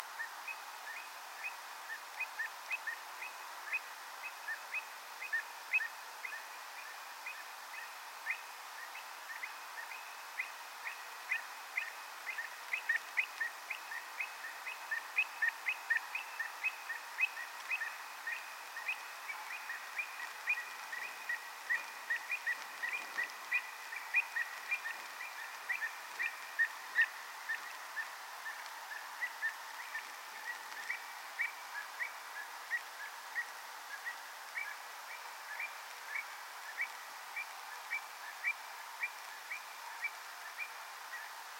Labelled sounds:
Pied Avocet (Recurvirostra avosetta)
- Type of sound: nocturnal flight call
- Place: Nationalparkzentrum Wattenmeer (near Cuxhaven), Niedersachsen, Germany
- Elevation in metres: 10
- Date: 2024-03-08 01:30